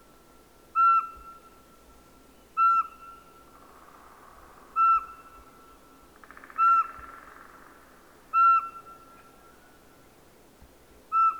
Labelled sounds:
Eurasian Pygmy Owl (Glaucidium passerinum)
- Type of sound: song